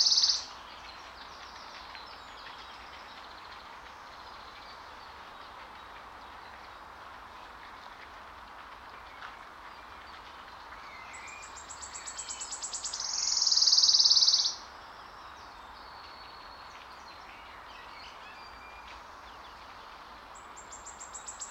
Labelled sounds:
Wood Warbler (Phylloscopus sibilatrix)
- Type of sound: song